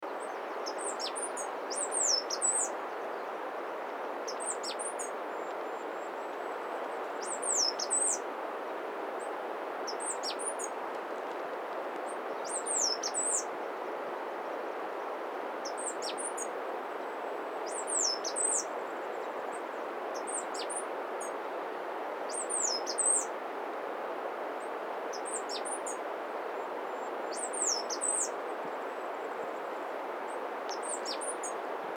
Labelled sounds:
Grey-browed Brushfinch (Arremon assimilis)
- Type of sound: call, song
- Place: Concepcion, Junín, Peru
- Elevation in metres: 2900
- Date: 2013-10-05 06:59
- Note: ID by Dan Lane. Hi all! The last one...Drove me virtully insane this bird! Saw it skulking in low bushes, a tail, a shape...Made several recordings this one AFTER playback. I'll upload the others and put them in here -you know what I mean! XC152961 and XC152962 same bird. Thanks for any help -may be Black-spectacled Brush-finch which we saw here but doubt that a bit. Cheers, Herman